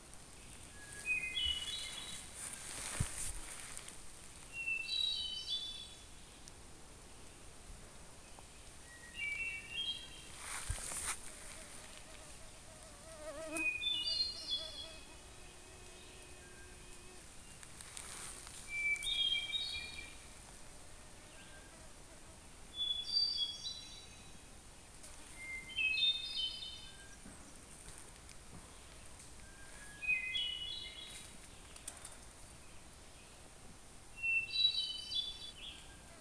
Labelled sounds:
Hermit Thrush (Catharus guttatus)
- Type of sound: song
- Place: Les Laurentides Regional County Municipality (near Mont-Tremblant), Laurentides, Quebec, Canada
- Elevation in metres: 340
- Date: 2023-07-07 11:00
- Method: in the hand